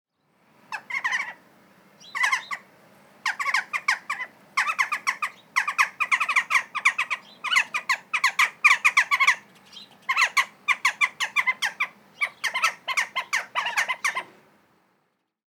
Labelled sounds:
Western Jackdaw (Coloeus monedula)
- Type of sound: call
- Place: Cordes-sur-Ciel, Tarn, Occitanie, France
- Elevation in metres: 280
- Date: 2023-01-10 11:20
- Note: High-pass filtered. d100 + internal mics